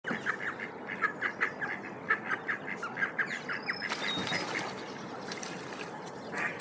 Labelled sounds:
Mallard (Anas platyrhynchos)
- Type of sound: call
- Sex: male
- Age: adult
- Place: Great Britain (near London), Greater London, England, United Kingdom
- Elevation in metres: 0
- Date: 2021-04-13 07:00